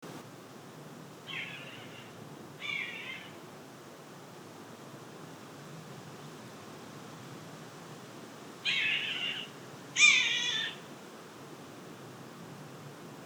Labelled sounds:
Common Buzzard (Buteo buteo)
- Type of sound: begging call
- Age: juvenile
- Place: Augsburg, Siebentischwald, east of past Behringer Hof, Germany
- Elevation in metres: 500
- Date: 2017-07-23 14:30